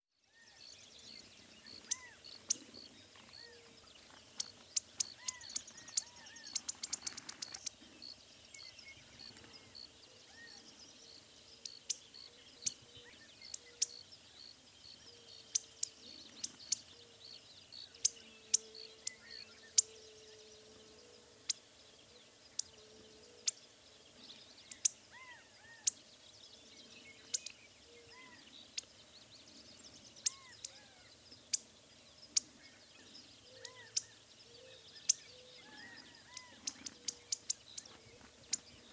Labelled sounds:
Lazuli Bunting (Passerina amoena)
- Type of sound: call
- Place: Proctor Valley Rd, San Diego County, California, United States
- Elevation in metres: 170
- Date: 2023-05-15 05:56
- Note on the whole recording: a couple interacting